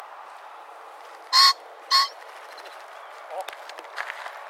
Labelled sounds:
Common Pheasant (Phasianus colchicus)
- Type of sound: display
- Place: Saltfjärden, Kirkkonummi, Uusimaa, Finland
- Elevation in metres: 0
- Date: 2016-08-28 16:35